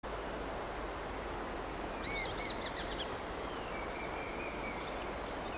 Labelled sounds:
Japanese Sparrowhawk (Accipiter gularis)
- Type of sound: song
- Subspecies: gularis
- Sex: male
- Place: Chernigovskiy rayon, Primorskiy kray, Russian Federation
- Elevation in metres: 180
- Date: 2015-05-02 10:00